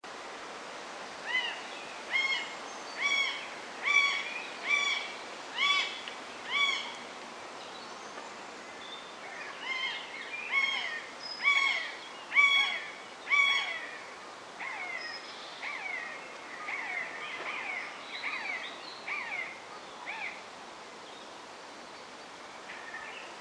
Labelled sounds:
Common Buzzard (Buteo buteo)
- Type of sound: begging call, call
- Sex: female, male
- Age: adult
- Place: D, NW, LEV, Opladen. Imbacher Weg, Garten und Gartenbrachen, Germany
- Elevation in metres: 80
- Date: 2022-04-23 18:19
- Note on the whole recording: Two birds near nesting site. Most probably female begging call and male corresponding call. Sounds like that frequently heard the last days